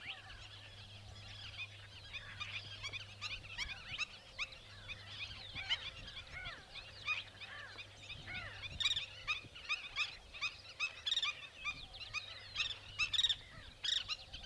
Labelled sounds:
Collared Pratincole (Glareola pratincola)
- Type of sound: alarm call